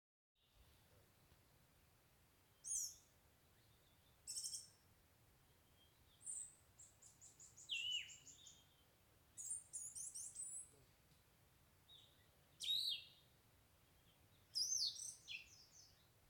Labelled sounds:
Pale-eyed Thrush (Turdus leucops)
- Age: adult
- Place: Salento, Quindío, Colombia
- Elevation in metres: 2200
- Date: 2021-06-20 08:00